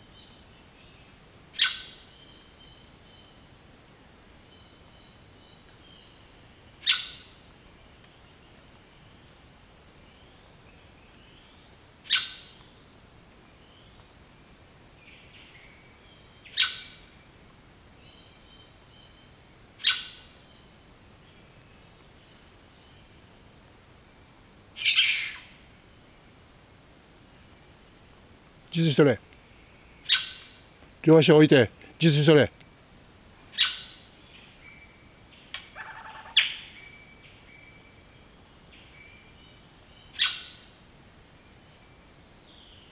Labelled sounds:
Tooth-billed Bowerbird (Scenopoeetes dentirostris)
- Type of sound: song